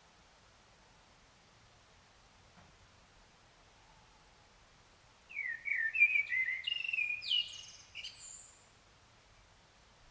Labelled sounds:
Common Blackbird (Turdus merula)
- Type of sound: song